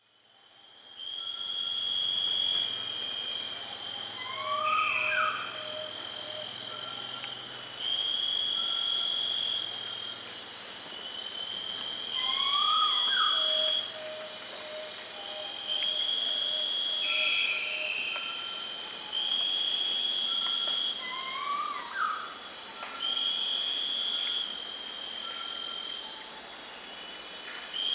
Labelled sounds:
Gould's Frogmouth (Batrachostomus stellatus)
- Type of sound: song
- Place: Taman Negara, Sungai Relau, Merapoh, Pahang, Malaysia
- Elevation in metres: 180
- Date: 2014-03-04 19:30
- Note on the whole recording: Typical call. Insects & frogs in background